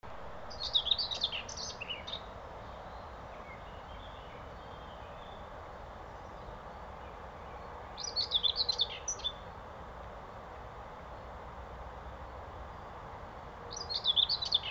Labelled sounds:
Common Whitethroat (Curruca communis)
- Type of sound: song
- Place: Cheboksary, gorod Cheboksary, Chuvashia, Russian Federation
- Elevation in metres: 190
- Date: 2013-06-19 14:00